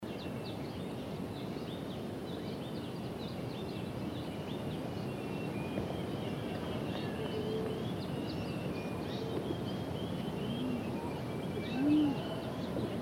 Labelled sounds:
Band-tailed Pigeon (Patagioenas fasciata)
- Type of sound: song
- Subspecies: albilinea
- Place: Carchi: Loma Laurel, Ecuador
- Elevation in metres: 2350
- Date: 1997-08-11 7:30